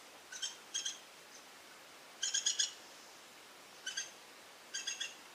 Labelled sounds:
Saffron Toucanet (Pteroglossus bailloni)
- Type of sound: song
- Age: adult
- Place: São Francisco Xavier, São José dos Campos, São Paulo state, Brazil
- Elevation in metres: 1300
- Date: 2022-06-25 10:54